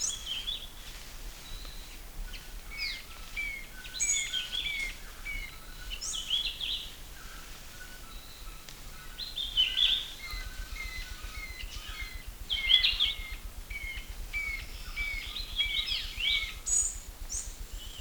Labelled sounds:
Dusky-capped Greenlet (Pachysylvia hypoxantha)
- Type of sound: song